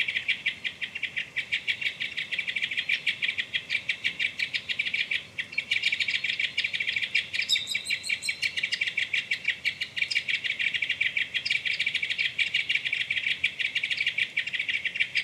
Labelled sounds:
Parrot Crossbill (Loxia pytyopsittacus)
- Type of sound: excitement call